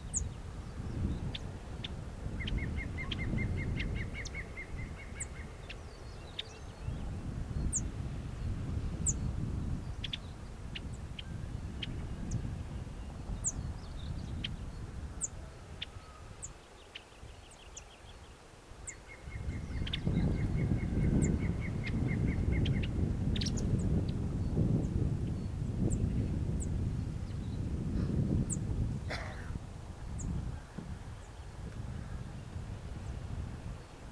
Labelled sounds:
Rock Bunting (Emberiza cia)